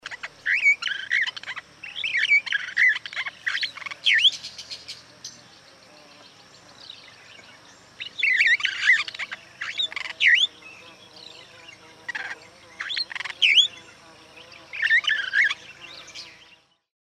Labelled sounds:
Superb Starling (Lamprotornis superbus)
- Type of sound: song
- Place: Kilimanjaro Golf and Wildlife Estate, Usa River, Arusha, Tanzania
- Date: 2019-10-28 09:30